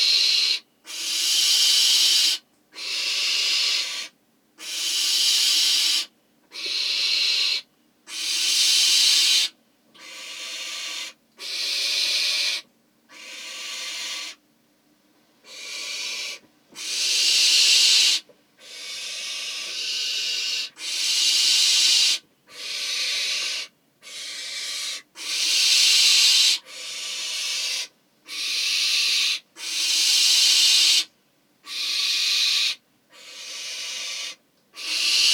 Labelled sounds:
Western Barn Owl (Tyto alba)
- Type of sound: begging call